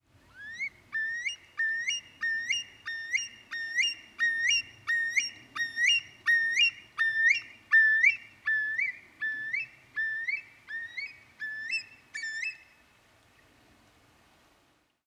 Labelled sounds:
Eurasian Curlew (Numenius arquata)
- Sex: male
- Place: Kvaløyvågen, Tromsø, Troms og Finnmark, Norway
- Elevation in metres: 10
- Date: 2023-05-12 18:30